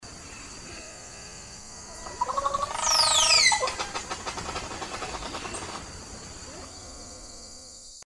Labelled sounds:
Crested Oropendola (Psarocolius decumanus)
- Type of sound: song
- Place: Finca San Jorge, Morelia/Caquetá, Colombia
- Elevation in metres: 240
- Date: 2020-07-05 04:30